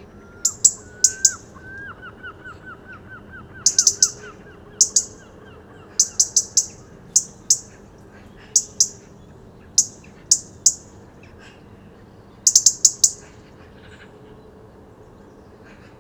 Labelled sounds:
European Robin (Erithacus rubecula)